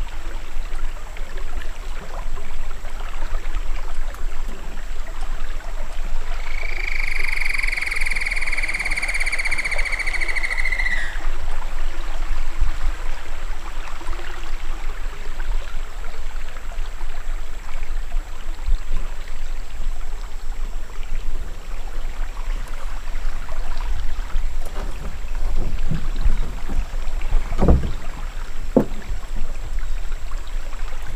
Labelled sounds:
Cinnamon-throated Woodcreeper (Dendrexetastes rufigula)
- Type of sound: song